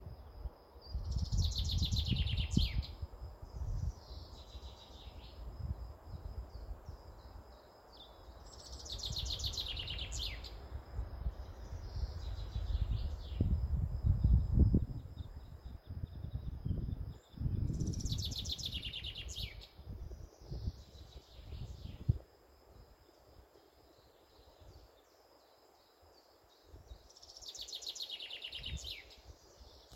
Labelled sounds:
Common Chaffinch (Fringilla coelebs)
- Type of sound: song
- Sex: male
- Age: adult
- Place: Casali del Manco, Provincia di Cosenza, Calabria, Italy
- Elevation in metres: 1400
- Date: 2020-05-22 16:14